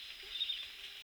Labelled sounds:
Brown-backed Parrotlet (Touit melanonotus)
- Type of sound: flight call
- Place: Joinville, Santa Catarina, Brazil
- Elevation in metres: 50
- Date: 2017-11-17 06:38